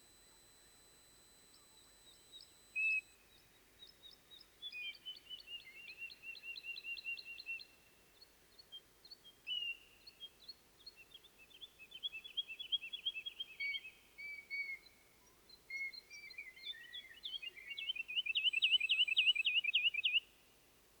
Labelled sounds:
European Golden Plover (Pluvialis apricaria)
- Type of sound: nocturnal flight call
- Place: Hov, Uppsala, Uppsala län, Sweden
- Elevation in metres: 30
- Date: 2020-05-06 03:12
- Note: At 00:08 a bit higher pitched call. At 00:16 a more melodious variety of tones call loop made in flight